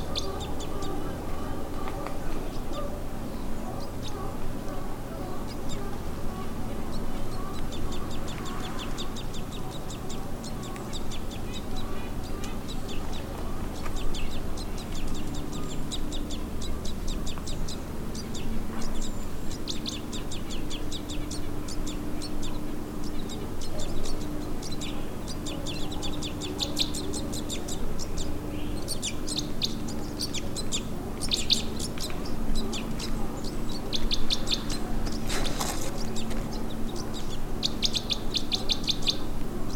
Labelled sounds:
Red Crossbill (Loxia curvirostra)